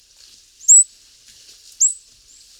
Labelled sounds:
Rufous-backed Thrush (Turdus rufopalliatus)
- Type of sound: call
- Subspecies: rufopalliatus
- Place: San Blas, Nayarit, Mexico
- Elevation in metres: 0
- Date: 2019-02-01 09:00